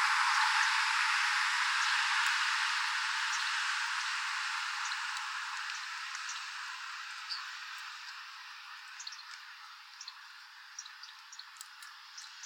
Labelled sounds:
Yellowhammer (Emberiza citrinella)